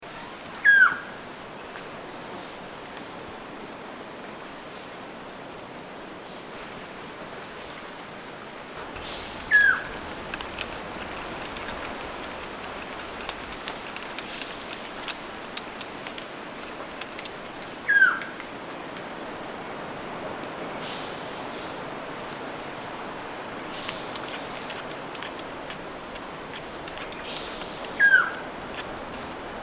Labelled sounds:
Collared Trogon (Trogon collaris)
- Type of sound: song
- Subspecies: aurantiiventris
- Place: Monteverde Cloudforest Reserve, Puntarenas, Costa Rica
- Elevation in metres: 1700
- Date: 2016-11-22 09:14